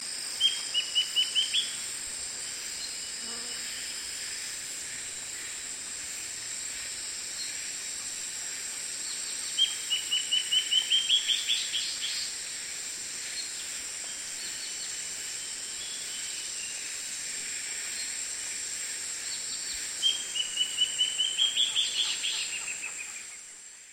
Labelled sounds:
Guianan Warbling Antbird (Hypocnemis cantator)
- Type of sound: song
- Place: Saül, French Guiana
- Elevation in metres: 220
- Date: 2017-08-25 17:00